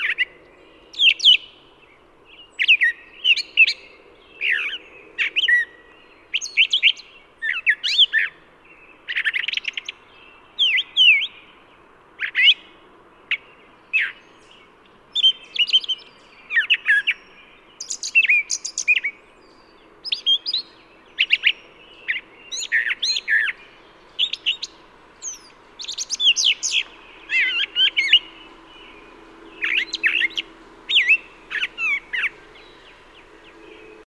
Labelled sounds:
Brown Thrasher (Toxostoma rufum)
- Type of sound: song